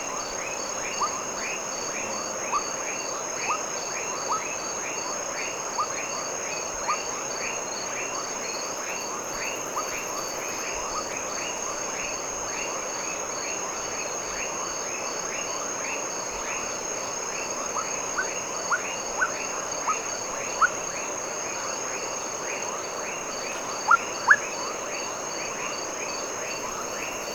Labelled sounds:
Pauraque (Nyctidromus albicollis)
- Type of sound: call